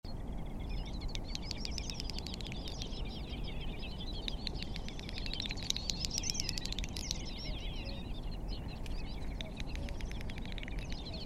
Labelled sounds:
Great Snipe (Gallinago media)
- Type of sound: alarm call, call, song
- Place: Protected species, Sweden
- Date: 2019-06-11 01:33
- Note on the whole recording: Warning call from a bird flying over the lek heard 11:31.5